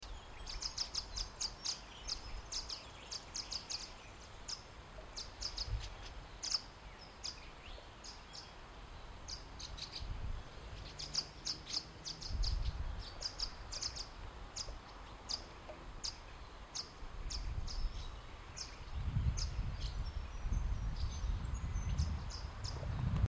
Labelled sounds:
Tree Martin (Petrochelidon nigricans)
- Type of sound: call, flight call
- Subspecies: neglecta
- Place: Eynesbury, Victoria, Australia
- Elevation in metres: 90
- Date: 2014-10-25 15:00
- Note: A small flock of birds flying among trees where some of them were nesting